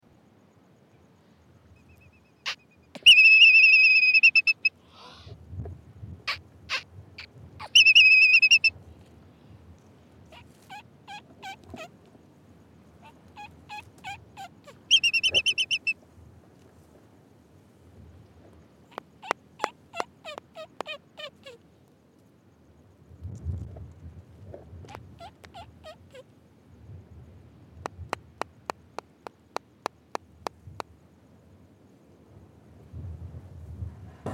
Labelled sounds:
Laysan Albatross (Phoebastria immutabilis)
- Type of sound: call, duet
- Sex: female, male
- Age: adult
- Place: Isla Clarion, Mexico
- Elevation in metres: 10
- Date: 2022-03-05 15:30
- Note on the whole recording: call, clappering bill